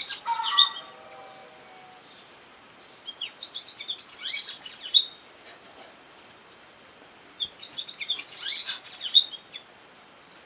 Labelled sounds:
Purple-throated Euphonia (Euphonia chlorotica)
- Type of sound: song